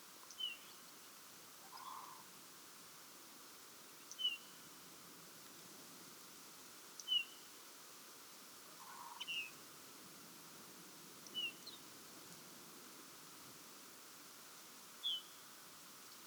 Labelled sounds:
Lapland Longspur (Calcarius lapponicus)
- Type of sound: call
- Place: Allaikhovsky District, Sakha Republic, Russian Federation
- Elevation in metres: 10
- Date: 2017-07-08 15:00
- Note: High pass filter (1400Hz, 6dB)